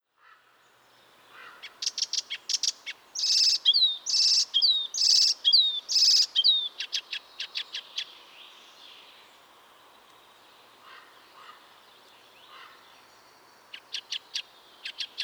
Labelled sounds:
Icterine Warbler (Hippolais icterina)
- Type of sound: song
- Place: Tartu, Tartu City, Tartu maakond, Estonia
- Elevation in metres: 60
- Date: 2021-06-05 10:00
- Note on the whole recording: At first one bird, later two different birds duetting. HPF